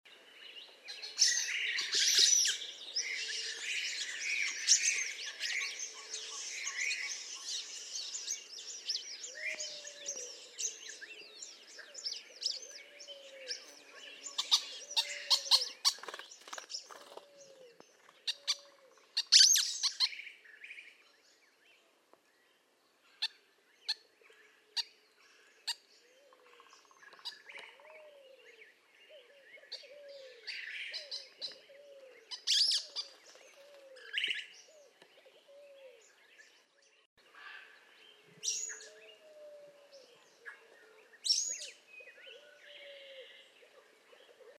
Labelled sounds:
Sulphur-bellied Flycatcher (Myiodynastes luteiventris)
- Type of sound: call
- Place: Cañón Cieneguilla, Alamos, Sonora, MX, Mexico
- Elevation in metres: 400
- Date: 2018-07-22 05:39